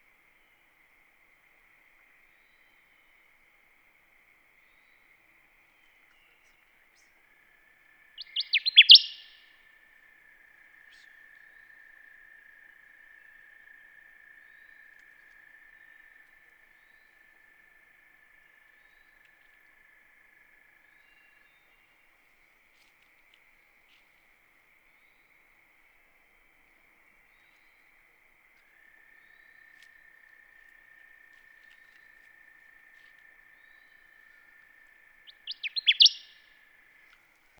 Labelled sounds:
Connecticut Warbler (Oporornis agilis)
- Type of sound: song